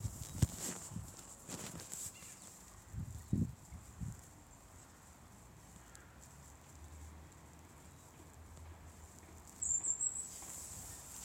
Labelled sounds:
Common Firecrest (Regulus ignicapilla)
- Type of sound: call
- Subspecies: ignicapilla
- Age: adult
- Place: Gmina Kęty (near Kęty), Powiat oświęcimski, Małopolskie, Poland
- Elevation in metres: 280
- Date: 2022-11-07 13:05
- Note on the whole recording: clearly seen, feeding in Chaenomeles bush in urban area